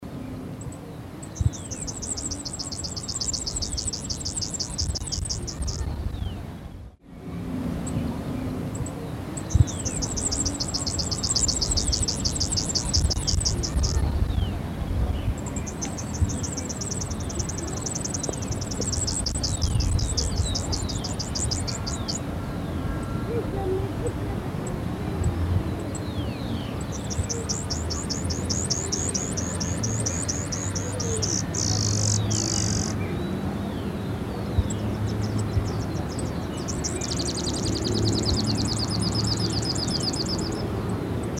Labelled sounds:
Grassland Yellow Finch (Sicalis luteola)
- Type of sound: song, song during nuptial flight
- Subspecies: bogotensis
- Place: Imbabura: Laguna San Pablo, Ecuador
- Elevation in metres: 2573
- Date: 2003-04-05 10:20